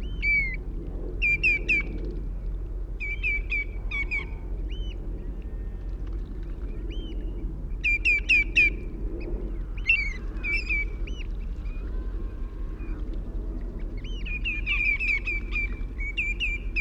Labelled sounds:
Common Greenshank (Tringa nebularia)
- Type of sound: call